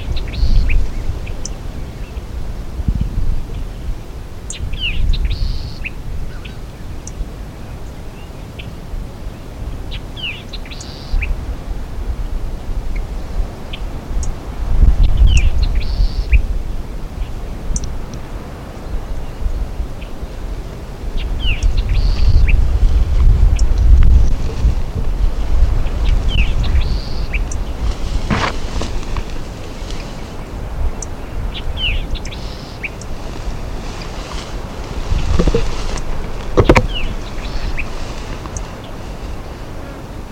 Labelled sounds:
White-eyed Vireo (Vireo griseus)
- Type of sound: song